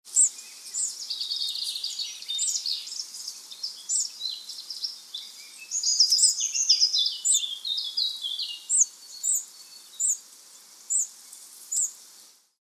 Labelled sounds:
Hawfinch (Coccothraustes coccothraustes)
- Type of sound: call, flight call
- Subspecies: coccothraustes
- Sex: male
- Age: adult
- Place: Trebišov, Košický kraj, Slovakia
- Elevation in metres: 110
- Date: 2019-04-15 14:00